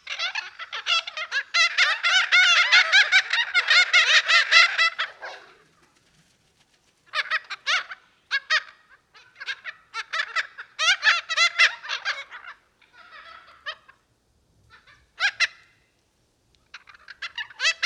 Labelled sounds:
Maroon-fronted Parrot (Rhynchopsitta terrisi)
- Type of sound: call